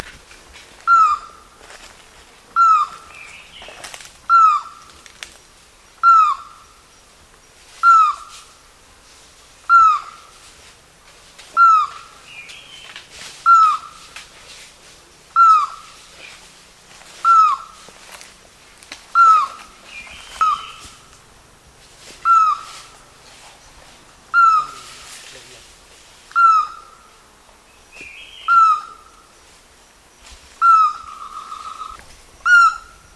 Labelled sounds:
Red-vented Barbet (Psilopogon lagrandieri)
- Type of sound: song
- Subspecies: lagrandieri
- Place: Nam Kading, Laos
- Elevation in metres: 500
- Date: 2015-02-03 15:30